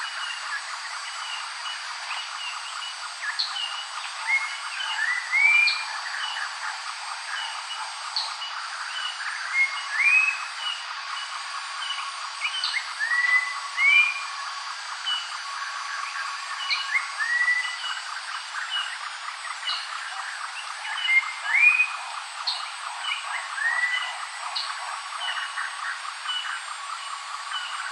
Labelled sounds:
Tanzanian Illadopsis (Illadopsis distans)
- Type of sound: song